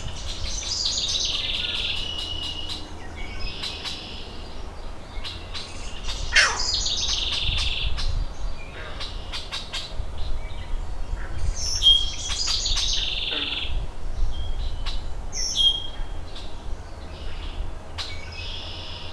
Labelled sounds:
Green Heron (Butorides virescens)
- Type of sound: song